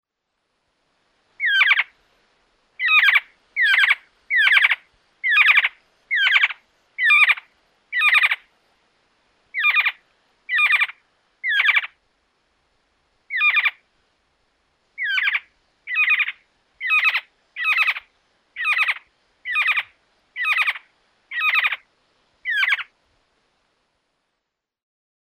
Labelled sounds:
Great Antshrike (Taraba major)
- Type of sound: call
- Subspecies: major
- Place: Este de Formosa, Argentina